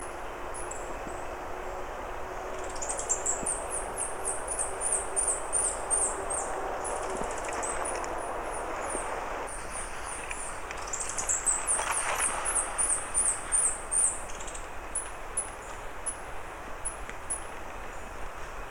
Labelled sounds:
Speckled Hummingbird (Adelomyia melanogenys)
- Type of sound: call
- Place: Yacambu NP, Lara, Venezuela
- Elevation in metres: 1300
- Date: 1997-12-21 07:00
- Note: ID certainty 100%. (Archiv. tape 63 side A track 10 seq. A)